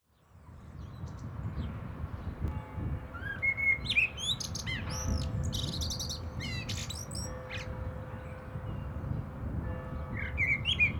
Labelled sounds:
Common Blackbird (Turdus merula)
- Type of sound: song
- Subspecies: merula
- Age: adult
- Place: Hochdorf / Enz, Baden-Württemberg, Germany
- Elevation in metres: 360
- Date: 2022-03-16 10:00